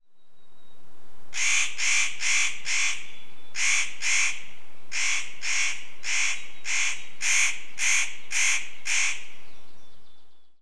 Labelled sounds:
Spotted Nutcracker (Nucifraga caryocatactes)
- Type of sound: call
- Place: Parco Naturale del Monte Avic, Aosta Valley, Italy
- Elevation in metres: 1800
- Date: 2020-07-04 05:30
- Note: Recorded with Wildlife Acoustics SMmini